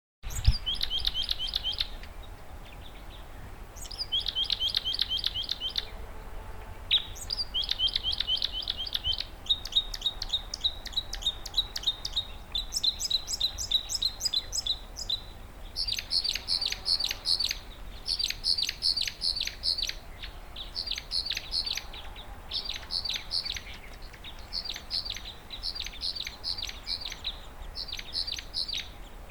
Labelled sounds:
Red Crossbill (Loxia curvirostra)
- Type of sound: song
- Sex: male
- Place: Gmina Lipowiec Kościelny (near Cegielnia Lewicka), mławski, mazowieckie, Poland
- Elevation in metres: 160
- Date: 2014-01-17 11:00